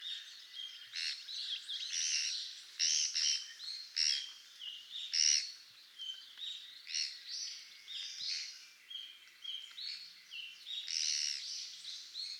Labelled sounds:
Japanese Pygmy Woodpecker (Yungipicus kizuki)
- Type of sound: call